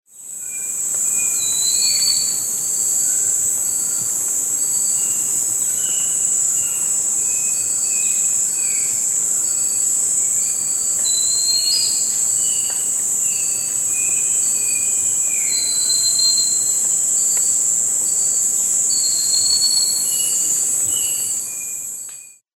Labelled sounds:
Semiplumbeous Hawk (Leucopternis semiplumbeus)
- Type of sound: call
- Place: Esmeraldas: San Miguel, Río Cayapas, Ecuador
- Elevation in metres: 70
- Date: 1997-04-16